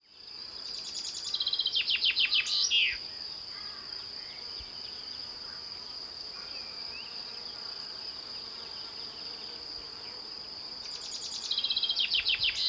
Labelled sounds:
Common Chaffinch (Fringilla coelebs)
- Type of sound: song
- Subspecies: coelebs
- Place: Collandres, Cantal, Auvergne-Rhône-Alpes, France
- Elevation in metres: 1100
- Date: 2017-05-23 08:50